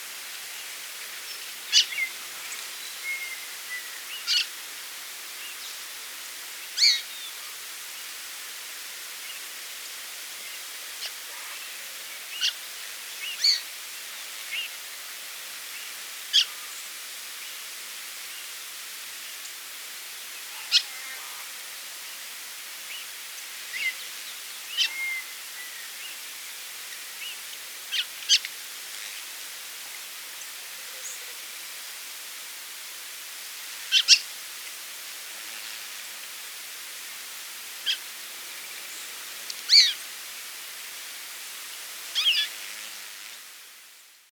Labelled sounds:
Plumbeous Seedeater (Sporophila plumbea)
- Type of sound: call